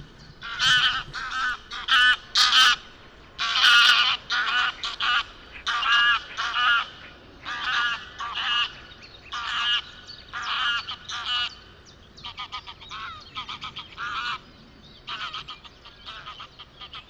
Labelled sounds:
Greylag Goose (Anser anser)
- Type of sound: call, flight call
- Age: adult
- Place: Konstanz (near Moos), Freiburg, Baden-Württemberg, Germany
- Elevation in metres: 400
- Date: 2023-04-19 10:00
- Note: Two birds flying overhead and calling. High-Pass-filtered with frequency 500 Hz and roll-off 6 dB